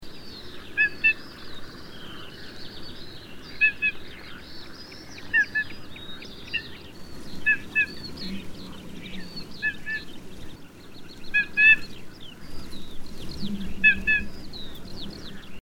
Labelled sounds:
Eurasian Coot (Fulica atra)
- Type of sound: call
- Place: Narew River Valley (near Wizna), Podlaskie Voivodeship, Poland
- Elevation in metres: 100
- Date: 2014-04-25 10:30
- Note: habitat: flooded meadows in river valley